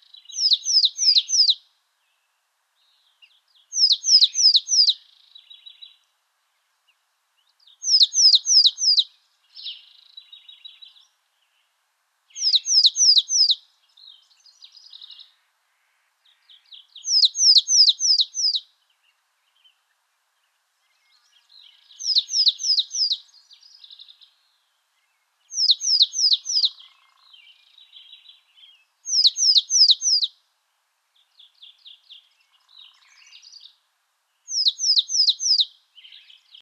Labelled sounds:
Dark-eyed Junco (Junco hyemalis)
- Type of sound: song